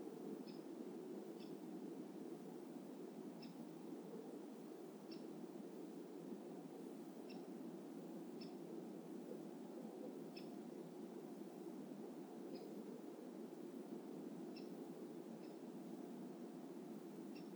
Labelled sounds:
Great Spotted Woodpecker (Dendrocopos major)
- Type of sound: alarm call